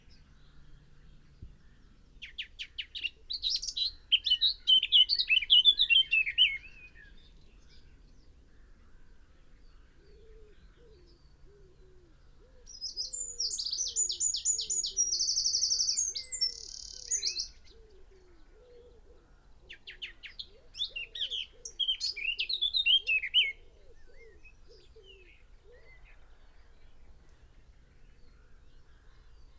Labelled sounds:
Eurasian Blackcap (Sylvia atricapilla)
- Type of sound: song
- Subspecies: atricapilla
- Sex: male
- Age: adult
- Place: Ryedale District (near Helperthorpe), North Yorkshire, England, United Kingdom
- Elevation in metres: 80
- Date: 2023-05-17 06:36